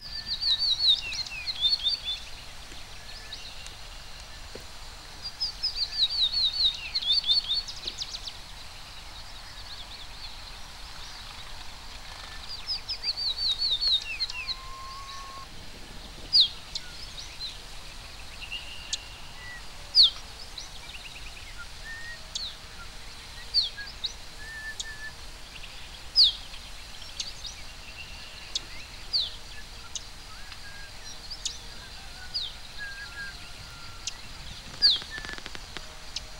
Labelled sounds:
Morelet's Seedeater (Sporophila morelleti)
- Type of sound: song
- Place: Tziscao, Chiapas, Mexico
- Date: 2003-04-12 10:00
- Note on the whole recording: ID certainty 100%. (Archiv. tape 166 side A track 12 seq. A)